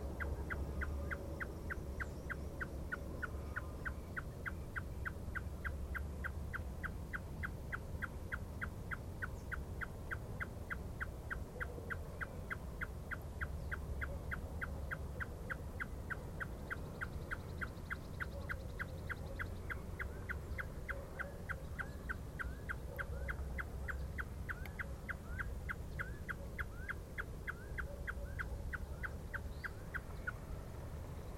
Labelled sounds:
Marsh Tapaculo (Scytalopus iraiensis)
- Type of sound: song